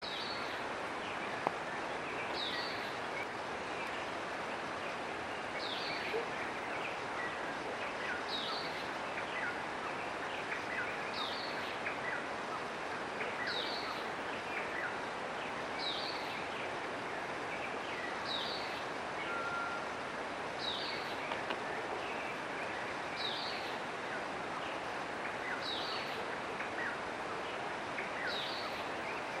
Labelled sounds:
Sulphur-bellied Flycatcher (Myiodynastes luteiventris)
- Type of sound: song
- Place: Parque Nacional Montecristo, Metapan, Santa Ana, El Salvador
- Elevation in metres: 800
- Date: 2013-05-19 05:45